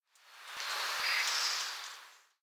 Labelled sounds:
Eurasian Magpie (Pica pica)
- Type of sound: call, interaction calls, social calls
- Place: Hov, Uppsala, Uppsala län, Sweden
- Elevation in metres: 30
- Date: 2021-10-14 11:44